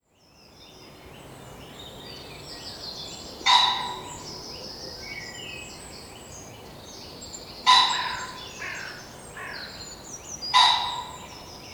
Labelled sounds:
Common Pheasant (Phasianus colchicus)
- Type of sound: call
- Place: The Grove, Binley Woods, Warwickshire, England, United Kingdom
- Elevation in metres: 90
- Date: 2021-03-31 17:03